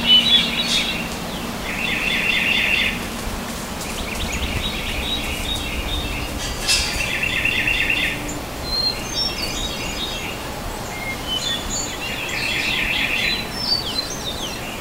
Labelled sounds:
Hermit Thrush (Catharus guttatus)
- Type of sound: song